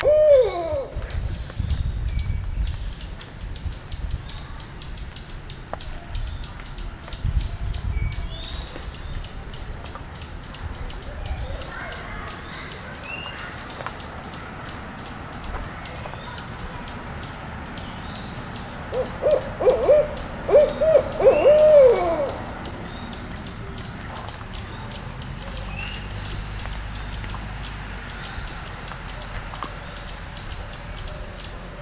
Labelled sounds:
Barred Owl (Strix varia)
- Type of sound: call
- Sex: male
- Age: adult
- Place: Wyalusing (near Prairie du Chien), Crawford County, Wisconsin, United States
- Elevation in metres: 340
- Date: 2021-08-07 11:23